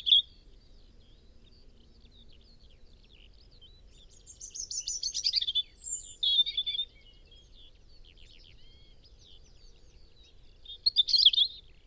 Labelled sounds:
European Robin (Erithacus rubecula)
- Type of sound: song